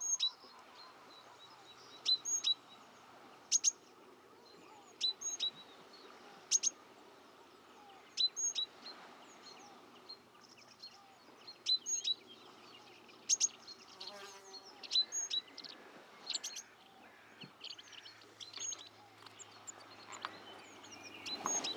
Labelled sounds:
Great Tit (Parus major)
- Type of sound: song